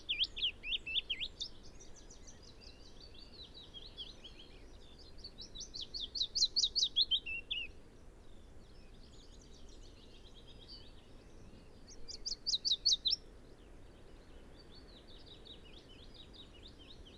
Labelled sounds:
Willow Warbler (Phylloscopus trochilus)
- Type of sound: song